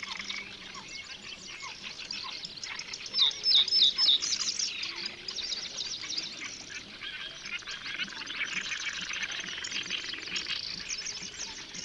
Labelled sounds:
Brown-cheeked Rail (Rallus indicus)
- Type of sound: song